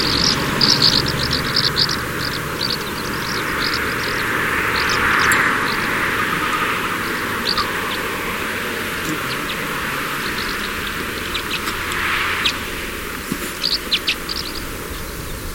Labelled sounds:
Asian House Martin (Delichon dasypus)
- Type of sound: flight call
- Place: Balang Shan Pass, Sichuan, China
- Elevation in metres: 4500
- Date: 2015-06-06 10:30